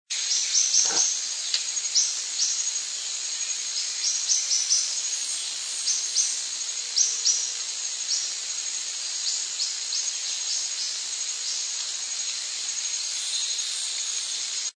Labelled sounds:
Plain Xenops (Xenops minutus)
- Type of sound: song
- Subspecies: alagoanus
- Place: Mata do Córrego da Mina, Usina São José, Igarassu, Pernambuco, Brazil
- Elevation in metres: 100
- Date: 2006-03-01 09:00